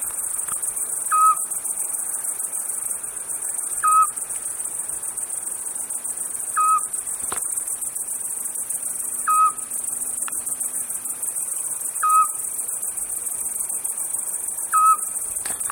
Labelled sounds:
Eurasian Scops Owl (Otus scops)
- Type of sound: song